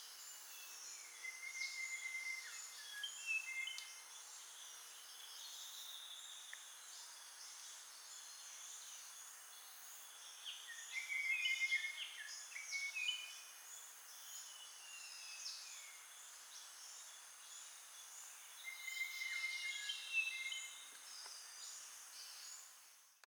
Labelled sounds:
Spotted Fantail (Rhipidura perlata)
- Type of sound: song